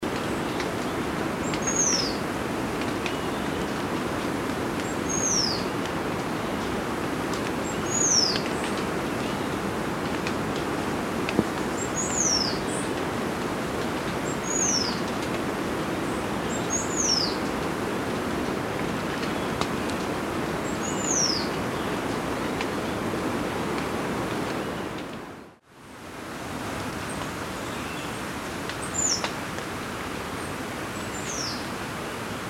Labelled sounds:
Yellow-throated Tanager (Iridosornis analis)
- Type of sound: song
- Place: Zamora-Chinchipe: Reserva Tapichalaca, near Q. Cristopher Parson, Ecuador
- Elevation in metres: 1900
- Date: 2004-02-06 06:05
- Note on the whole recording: Stunted mossy forest on sandy soil